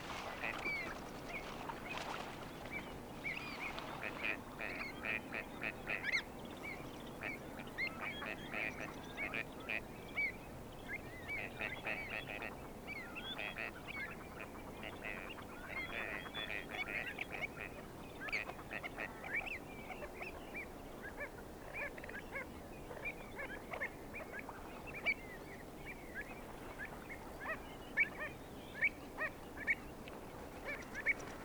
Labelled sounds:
Gadwall (Mareca strepera)
- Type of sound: call